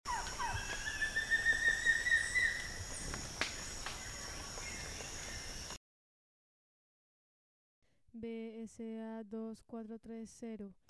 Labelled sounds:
Greyish Mourner (Rhytipterna simplex)
- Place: PNN Chiribiquete, cuñaré, Colombia
- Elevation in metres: 350
- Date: 2000-11-01